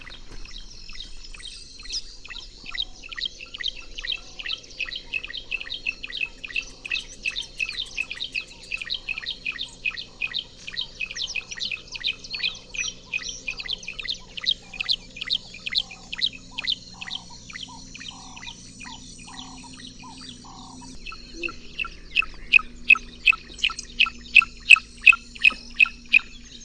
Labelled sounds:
Croaking Cisticola (Cisticola natalensis)
- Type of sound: song
- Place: Bunyaruguru (near Kichwamba), Rubirizi, Western Region, Uganda
- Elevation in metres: 1000
- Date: 2020-03-10 09:00